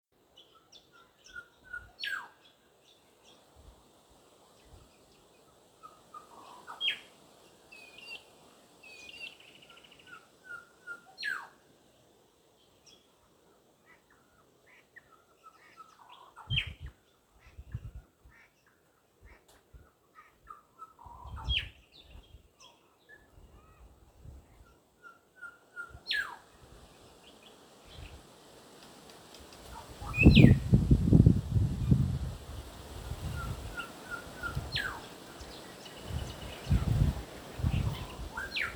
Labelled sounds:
Grey Shrikethrush (Colluricincla harmonica)
- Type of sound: song
- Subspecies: superciliosa
- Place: Lakeland, Cook Shire, Queensland, Australia
- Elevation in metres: 400
- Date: 2023-10-11 09:30
- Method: in the hand
- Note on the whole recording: At least 2 birds seen in tropical Savannah Woodland on a bright, sunny day with occasional, strong, gusting wind. Unmodified recording on my mobile phone